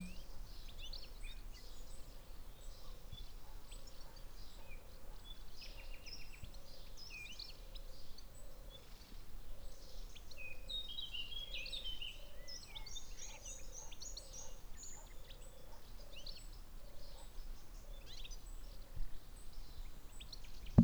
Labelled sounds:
European Turtle Dove (Streptopelia turtur)
- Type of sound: song
- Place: Ribeira de São Cristovão, Portugal
- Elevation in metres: 60
- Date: 2022-06-11 07:19